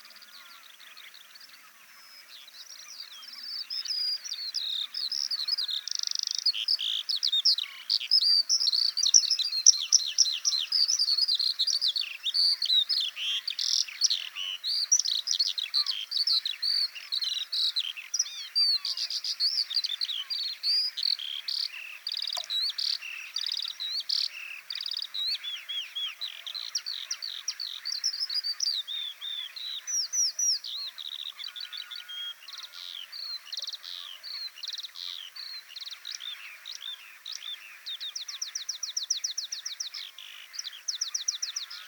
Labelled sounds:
Eurasian Skylark (Alauda arvensis)
- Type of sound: song
- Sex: male
- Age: adult
- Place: Tacumshin Lake (East End), County Wexford, Ireland
- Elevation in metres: 0
- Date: 2024-04-19 19:00